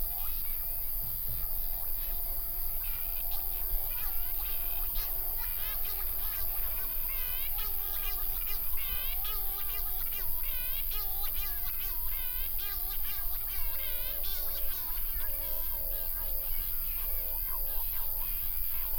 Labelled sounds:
Cory's Shearwater (Calonectris borealis)
- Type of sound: flight call